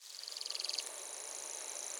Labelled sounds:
Common Grasshopper Warbler (Locustella naevia)
- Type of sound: countersong, low countersong, song
- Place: Forêt Domaniale de Rambouillet (near Gambaiseuil), Yvelines, Île-de-France, France
- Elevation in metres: 170
- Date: 2020-06-26 21:30